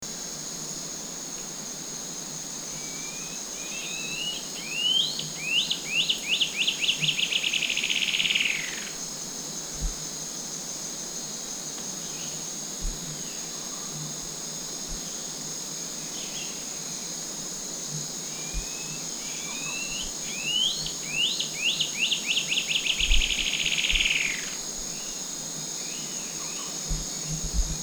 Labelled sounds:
Cinereous Antshrike (Thamnomanes caesius)
- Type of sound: song
- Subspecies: caesius
- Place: Taquara - Belmonte, Bahia, Brazil
- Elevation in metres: 220
- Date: 2012-10-24 07:00